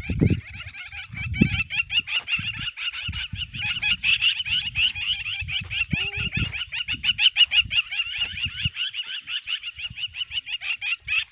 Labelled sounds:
Crowned Lapwing (Vanellus coronatus)